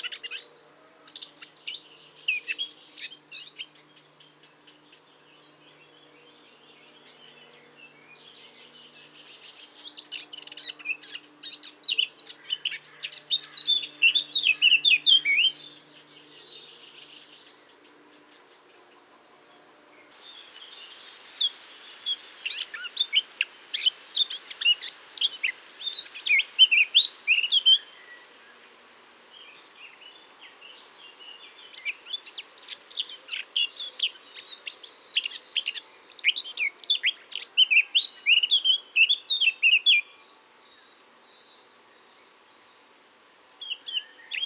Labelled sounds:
Eurasian Blackcap (Sylvia atricapilla)
- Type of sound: song